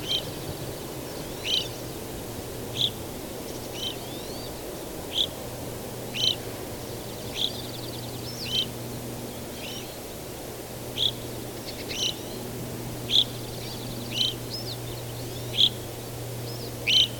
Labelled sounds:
Evening Grosbeak (Hesperiphona vespertina)